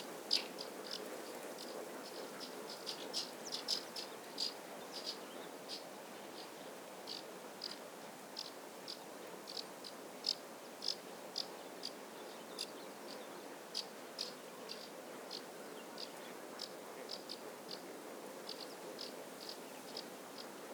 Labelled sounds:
Rock Martin (Ptyonoprogne fuligula)
- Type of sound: flight call